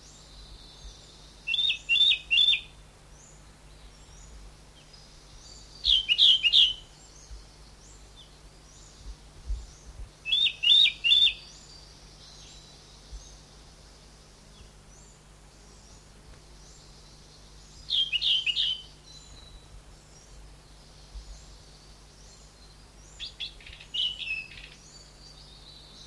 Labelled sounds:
Firethroat (Calliope pectardens)
- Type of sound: song